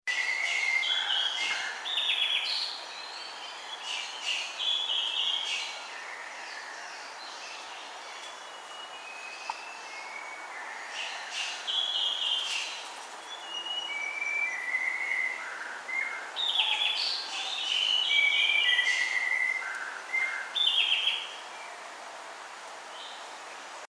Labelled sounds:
Visayan Shama (Copsychus superciliaris)
- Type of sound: song
- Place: Mt Canlaon, Negros, Philippines
- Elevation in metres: 750
- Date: 2010-04-25
- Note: Probably same bird as XC270006